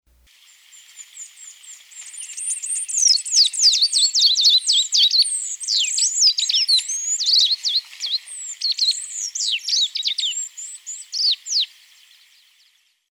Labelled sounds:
Pale-naped Brushfinch (Atlapetes pallidinucha)
- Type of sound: duet
- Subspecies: papallactae
- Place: Azuay: upper Gualaceo-Limón road, Ecuador
- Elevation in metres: 3200